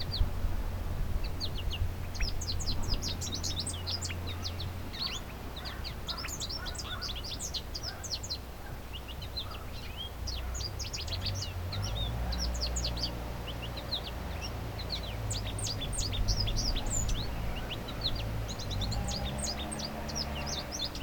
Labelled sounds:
American Goldfinch (Spinus tristis)